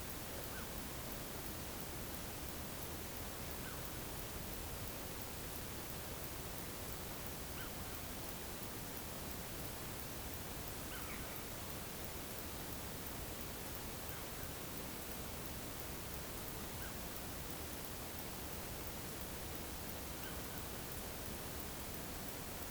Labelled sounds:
Little Owl (Athene noctua)
- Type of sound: "mew", alarm call, call
- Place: Chavenay, Yvelines, Île-de-France, France
- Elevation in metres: 80
- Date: 2020-05-05 02:00